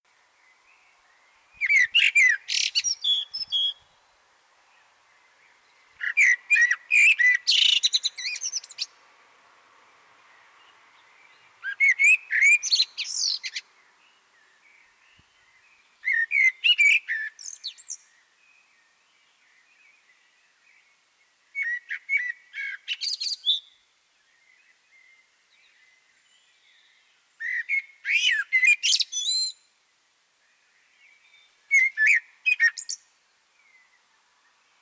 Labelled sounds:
Common Blackbird (Turdus merula)
- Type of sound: song
- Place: Bielefeld, Sieben Hügel (near Bielefeld), Detmold, Nordrhein-Westfalen, Germany
- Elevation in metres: 140
- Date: 2021-07-12 05:00